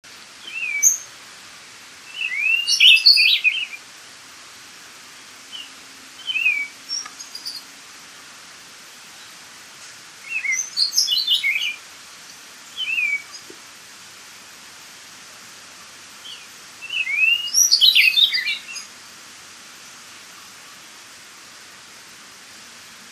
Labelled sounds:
Buff-throated Saltator (Saltator maximus)
- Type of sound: song
- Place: Caldas Novas, Goiás, Trilha do paredão PESCAN, Brazil
- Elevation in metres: 750
- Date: 2018-06-09 7:47